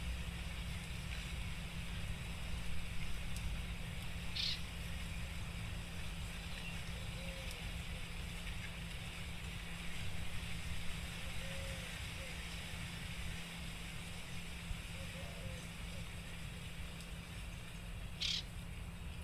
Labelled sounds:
Eurasian Reed Warbler (Acrocephalus scirpaceus)
- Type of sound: call
- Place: Baix Camp (near Cambrils), Tarragona, Catalunya, Spain
- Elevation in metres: 0
- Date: 2020-08-03 09:00